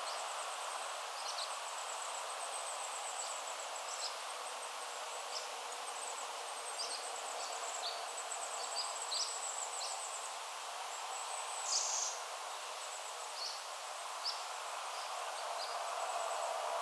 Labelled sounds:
Goldcrest (Regulus regulus)